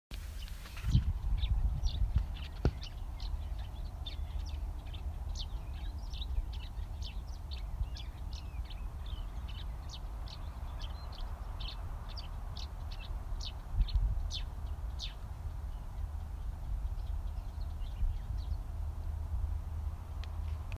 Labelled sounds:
Yellow-throated Sparrow (Gymnoris xanthocollis)
- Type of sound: song
- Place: Jahara pool reserve, Kuwait
- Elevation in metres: 0
- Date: 2018-05-13 08:00